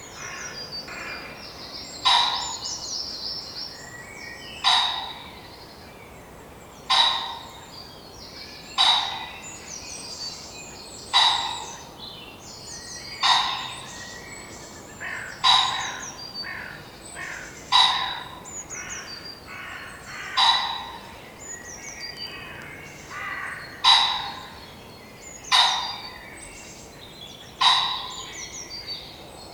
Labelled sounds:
Common Pheasant (Phasianus colchicus)
- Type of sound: call